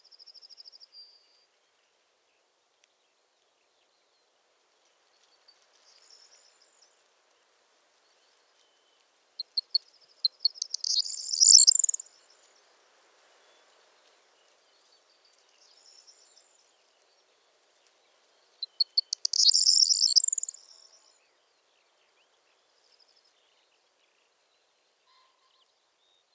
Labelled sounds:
Corn Bunting (Emberiza calandra)
- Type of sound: song